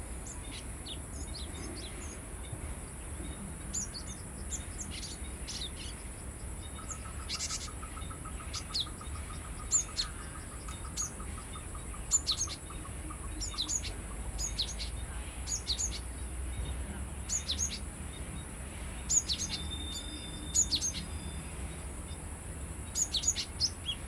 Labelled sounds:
Cinereous Tit (Parus cinereus)
- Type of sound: call